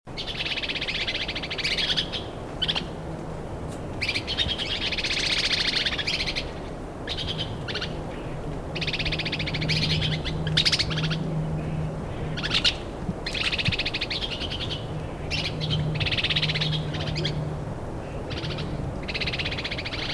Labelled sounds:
Western Fire-eye (Pyriglena maura)
- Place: PNN Cueva de los Guácharos, Colombia
- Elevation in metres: 1810
- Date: 2001-01-11